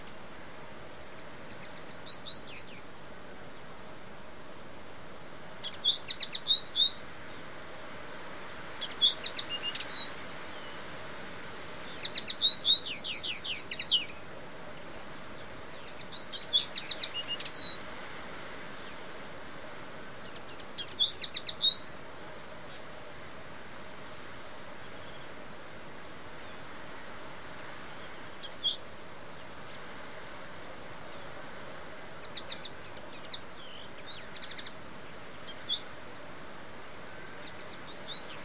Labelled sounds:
Common Linnet (Linaria cannabina)
- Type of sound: song
- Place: Tacumshin Lake (East End), County Wexford, Ireland
- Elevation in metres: 0
- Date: 2022-03-20 18:00
- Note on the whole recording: Calls and song captured by long term recorder